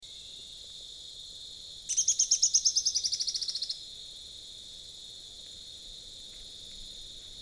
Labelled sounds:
Violet Cuckoo (Chrysococcyx xanthorhynchus)
- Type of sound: song
- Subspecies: amethystinus
- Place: PICOP, Bislig, Surigao del Sur, Philippines
- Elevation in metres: 190
- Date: 2001-02-09 15:47